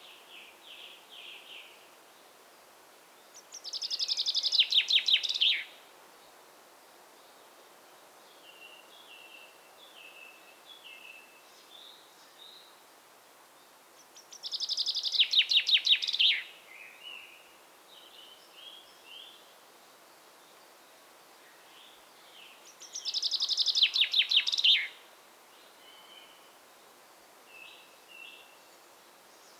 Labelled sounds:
Common Chaffinch (Fringilla coelebs)
- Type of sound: song